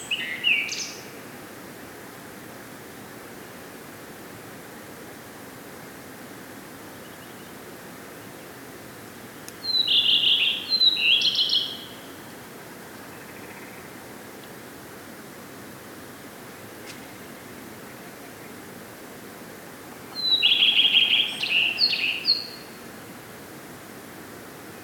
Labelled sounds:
Common Redstart (Phoenicurus phoenicurus)
- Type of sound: song